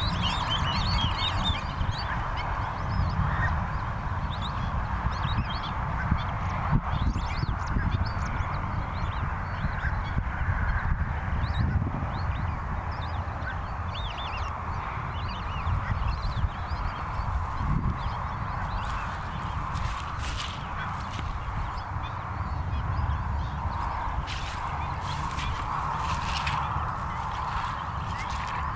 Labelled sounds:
White-faced Whistling Duck (Dendrocygna viduata)
- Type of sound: call